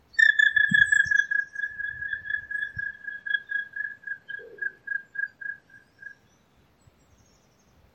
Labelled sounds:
Black Woodpecker (Dryocopus martius)
- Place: Liffré, Ille-et-Vilaine, Bretagne, France
- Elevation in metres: 80
- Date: 2021-01-29 10:54
- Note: forest with all kinds of trees; I guess a woodpecker, but which? Maybe (without any conviction) the flight call of a Black woodpecker. What do you think of ? Thanks for your comments, Michel